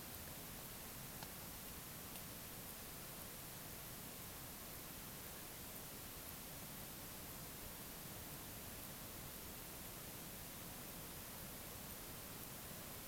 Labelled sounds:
Black-crowned Night Heron (Nycticorax nycticorax)
- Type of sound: nocturnal flight call